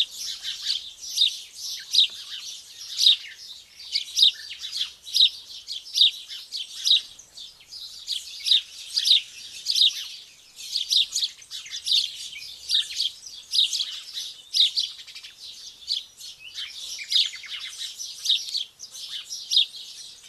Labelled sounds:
House Sparrow (Passer domesticus)